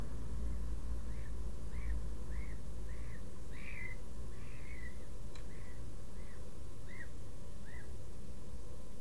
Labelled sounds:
Black-headed Gull (Chroicocephalus ridibundus)
- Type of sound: flight call, nocturnal flight call
- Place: Great Britain (near Hunmanby), North Yorkshire, England, United Kingdom
- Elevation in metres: 60
- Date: 2020-03-26 20:41